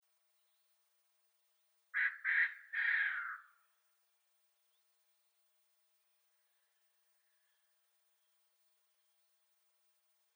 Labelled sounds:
Koklass Pheasant (Pucrasia macrolopha)
- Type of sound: call
- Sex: male
- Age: adult
- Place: Tianmu Mountain, Hang Zhou Shi, Zhe Jiang Sheng, China
- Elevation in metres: 900
- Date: 2020-08-08 06:30